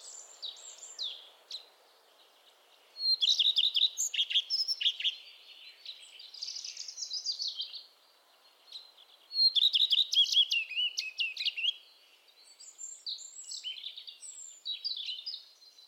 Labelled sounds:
Common Redstart (Phoenicurus phoenicurus)